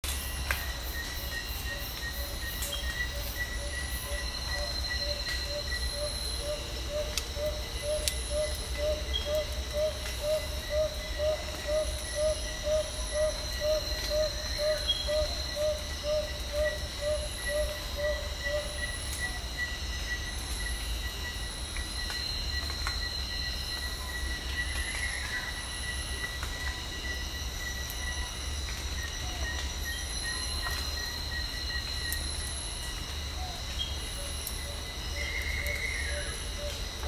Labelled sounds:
Tawny-bellied Screech Owl (Megascops watsonii)
- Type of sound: song
- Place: Centro de Investigación y Conservación de Río Los Amigos (CICRA), Peru
- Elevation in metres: 260
- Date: 2018-07-18 05:30